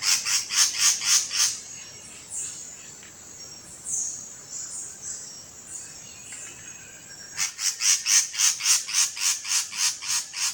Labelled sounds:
Red-throated Ant Tanager (Habia fuscicauda)
- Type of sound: call